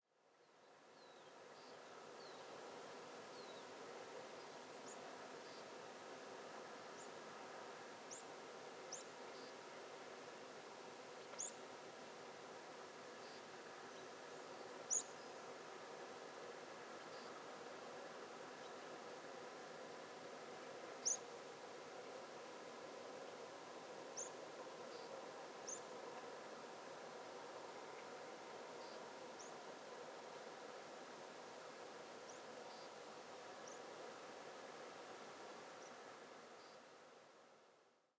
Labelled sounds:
European Rock Pipit (Anthus petrosus)
- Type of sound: flight call
- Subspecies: littoralis
- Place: Landsort, Nynäshamn Municipality, Stockholms län, Sweden
- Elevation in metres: 10
- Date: 2022-09-30 07:00